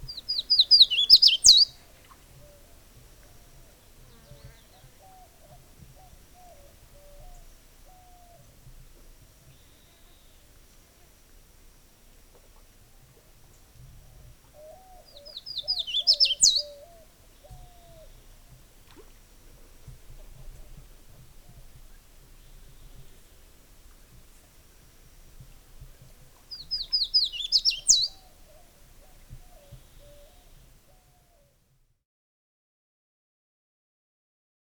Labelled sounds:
Mangrove Warbler (Setophaga petechia)
- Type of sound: call